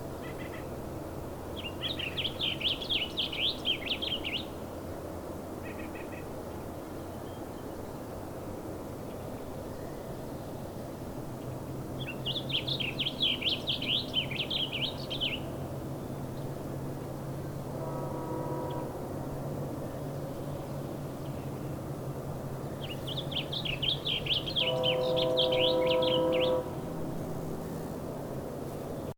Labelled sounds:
Blue Grosbeak (Passerina caerulea)
- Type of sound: song